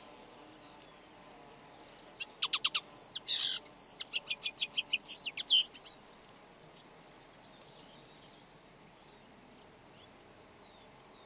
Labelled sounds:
Red-backed Shrike (Lanius collurio)